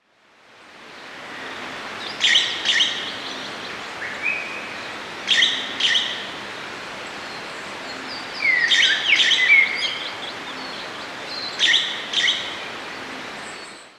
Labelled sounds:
Green Rosella (Platycercus caledonicus)
- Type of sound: call
- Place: Bay of Fires Conservation Area, Tasmania, Australia
- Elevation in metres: 50
- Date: 2014-11-18 07:00